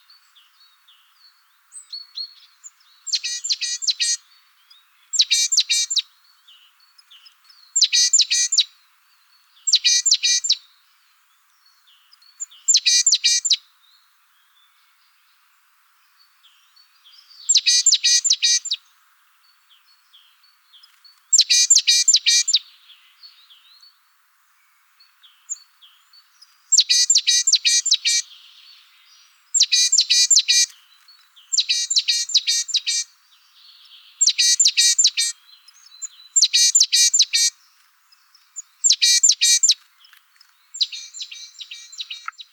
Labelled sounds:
Great Tit (Parus major)
- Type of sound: call